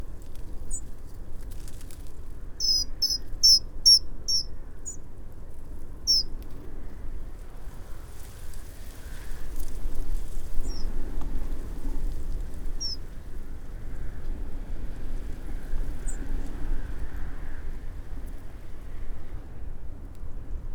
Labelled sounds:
Dunnock (Prunella modularis)
- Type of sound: call
- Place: Amble, Northumberland, England, United Kingdom
- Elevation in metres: 0
- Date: 2016-11-14 07:54
- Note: Dunnock calls ... not filtered ... parabolic ... background noise